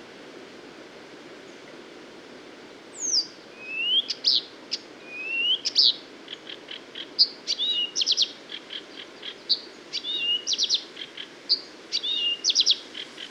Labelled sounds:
Blyth's Reed Warbler (Acrocephalus dumetorum)
- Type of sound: song